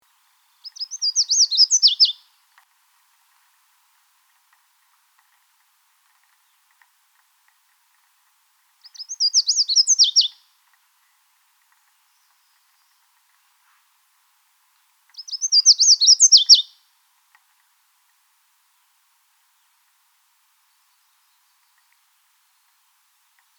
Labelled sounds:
Red-faced Warbler (Cardellina rubrifrons)
- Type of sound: song
- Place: Barfoot Park, Cochise Co., Arizona, United States
- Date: 2009-05-20 08:50